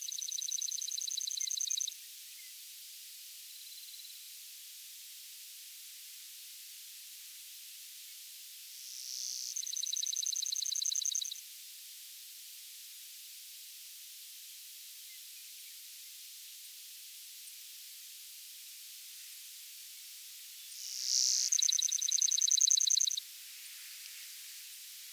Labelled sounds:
Brewer's Sparrow (Spizella breweri)
- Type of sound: song
- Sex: male
- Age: adult
- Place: Criterion Ranch, BLM, Wasco County, Oregon, United States
- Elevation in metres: 950
- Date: 2021-05-22 11:01